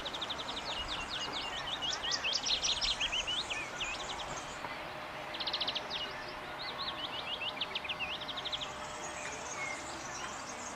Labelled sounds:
Willow Warbler (Phylloscopus trochilus)
- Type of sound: subsong